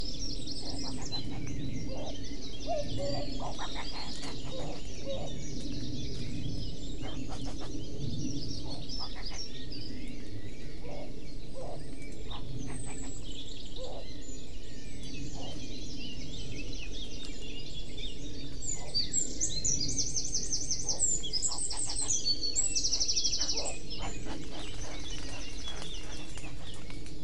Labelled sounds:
Common Cuckoo (Cuculus canorus)
- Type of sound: call
- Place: Bishops Wood, near Chipnall, Shropshire/Staffordshire, England, United Kingdom
- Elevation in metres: 140
- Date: 2020-06-10 04:30